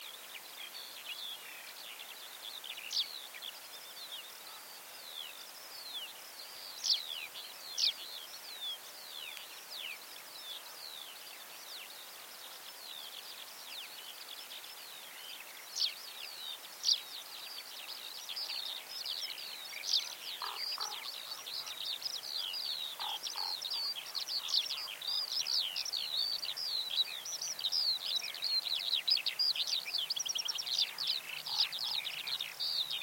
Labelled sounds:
Tawny Pipit (Anthus campestris)
- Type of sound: call
- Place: Unstrut-Hainich-Kreis (near Altengottern), Thüringen, Germany
- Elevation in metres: 220
- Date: 2016-04-18 12:58
- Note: Audacity high pass filter at 1.000 Hz with 12 dB roloff; right at the borderline between semi-arid grassland and a lucerne field; uncommonly the Pipit didn`t rest on the ground but sat in a very low bush while calling; then showed a short kind of singing flight, but stayed completely silent by that time. Anyway asumed to be migratory by means of date and missing breeding evidence in the whole federal state of Thuringia for many years